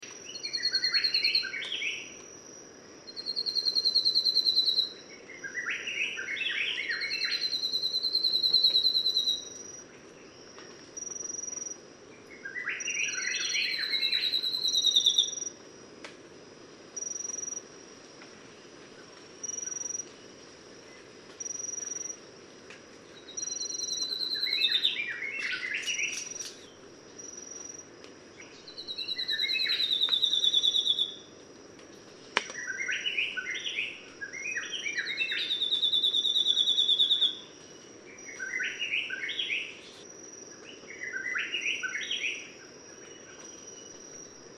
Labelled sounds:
Azure-crested Flycatcher (Myiagra azureocapilla)
- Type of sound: song
- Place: Vidawa Rainforest Hike, Vidawa, Taveuni, Fiji
- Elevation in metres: 600
- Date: 2012-06-18 08:38